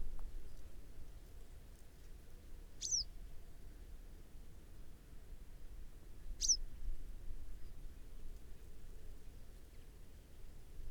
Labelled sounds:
Western Yellow Wagtail (Motacilla flava)